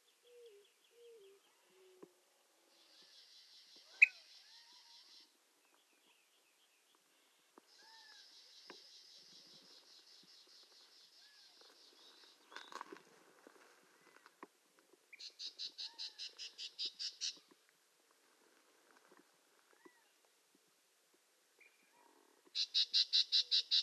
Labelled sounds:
Ash-throated Flycatcher (Myiarchus cinerascens)